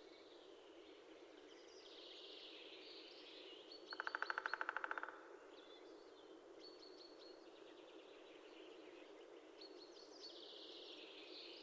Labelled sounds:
Eurasian Three-toed Woodpecker (Picoides tridactylus)
- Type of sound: drumming